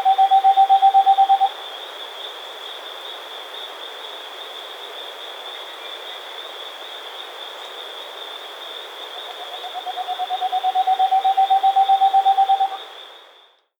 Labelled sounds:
Moustached Antpitta (Grallaria alleni)
- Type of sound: song